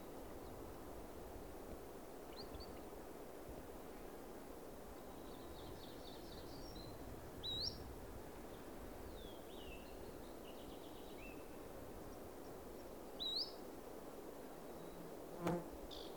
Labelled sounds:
Pacific-slope Flycatcher (Empidonax difficilis)
- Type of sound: song